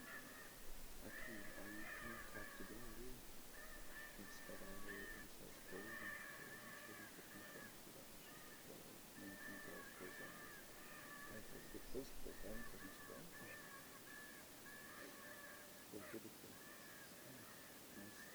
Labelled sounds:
Lear's Macaw (Anodorhynchus leari)
- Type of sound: call